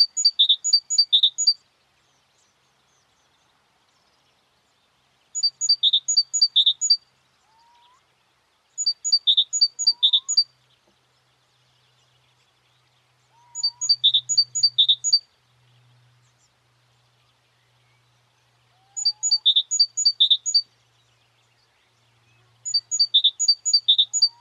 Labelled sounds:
Great Tit (Parus major)
- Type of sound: song